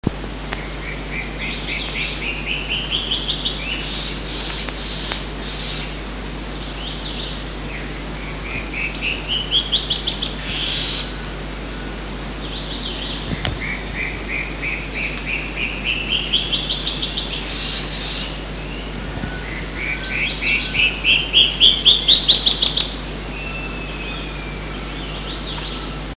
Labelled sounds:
Saturnine Antshrike (Thamnomanes saturninus)
- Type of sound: song
- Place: Paucarillo, Rio Orosa, Loreto, Peru
- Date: 1996-08-15